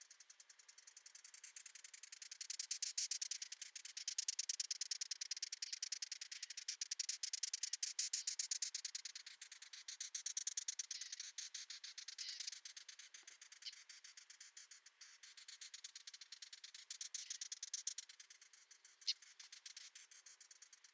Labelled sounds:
Marmora's Warbler (Curruca sarda)